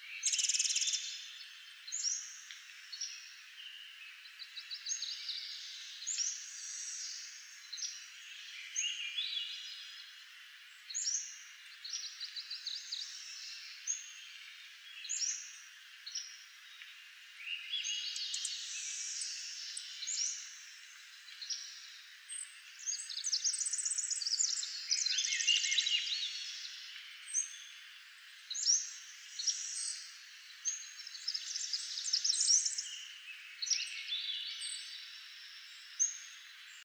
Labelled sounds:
Pacific-slope Flycatcher (Empidonax difficilis)
- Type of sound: song